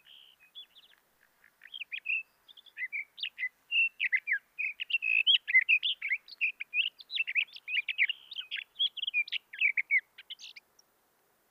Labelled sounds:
Sage Thrasher (Oreoscoptes montanus)
- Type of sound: song